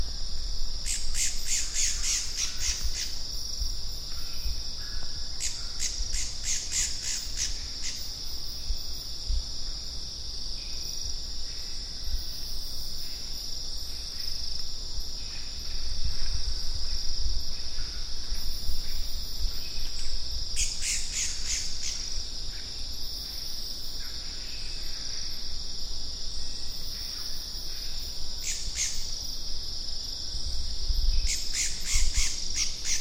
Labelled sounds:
McConnell's Flycatcher (Mionectes macconnelli)
- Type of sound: song
- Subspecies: macconnelli
- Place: Serra do Navio, AP, Brazil
- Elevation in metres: 170
- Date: 2014-03-01 08:00
- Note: ridgetop forest